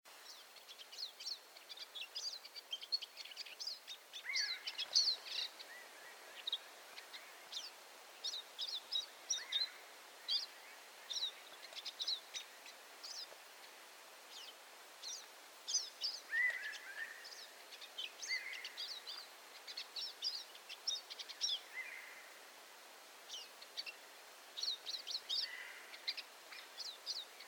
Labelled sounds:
Pine Siskin (Spinus pinus)
- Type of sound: call, song
- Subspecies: macropterus
- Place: La Corona Arriba, Sierra San Pedro Martir, Baja California, Mexico
- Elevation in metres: 2400
- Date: 2001-06-15 19:40
- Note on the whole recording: two birds, first recording of them